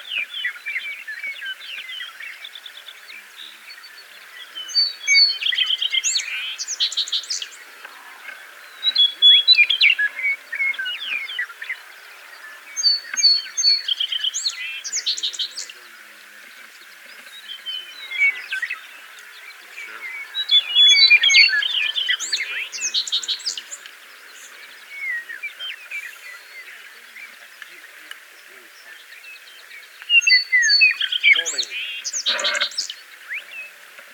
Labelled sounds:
Song Sparrow (Melospiza melodia)
- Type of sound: song